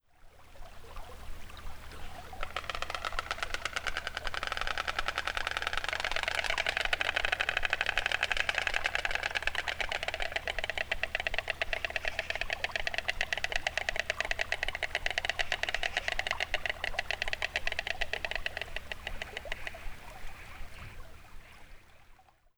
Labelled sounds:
White Stork (Ciconia ciconia)
- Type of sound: Bill clapping
- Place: Villablino (near Riolago), León, Castilla y León, Spain
- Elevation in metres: 1200
- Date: 2023-02-16 12:30